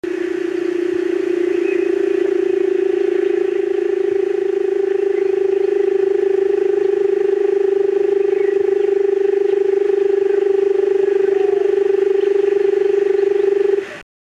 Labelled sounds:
Barred Buttonquail (Turnix suscitator)
- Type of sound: call
- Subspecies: taigoor
- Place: Jaipur, Jaipur, Rajasthan, India
- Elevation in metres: 440
- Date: 2006-09-08 07:30